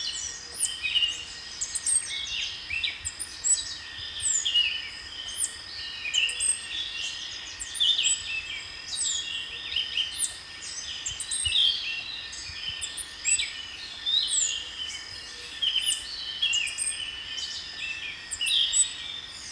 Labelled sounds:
Sierra Nevada Brushfinch (Arremon basilicus)
- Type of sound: song